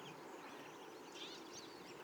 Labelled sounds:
Brambling (Fringilla montifringilla)
- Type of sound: flight call
- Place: La Hague, Manche, Normandie, France
- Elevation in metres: 80
- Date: 2020-10-19 09:00
- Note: Migrateur